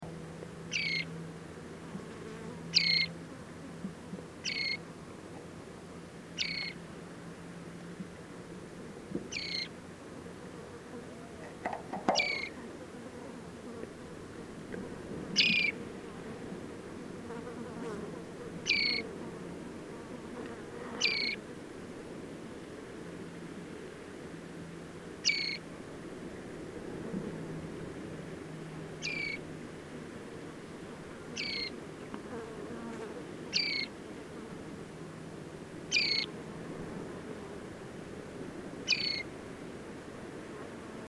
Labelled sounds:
Great Grey Shrike (Lanius excubitor)
- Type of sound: call
- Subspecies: aucheri
- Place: Wadi Rabkut, Oman
- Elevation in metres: 0
- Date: 2010-01-30 17:00
- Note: Meridionalis often split from excubitor: Southern Grey Shrike, with, in my case, ssp. aucheri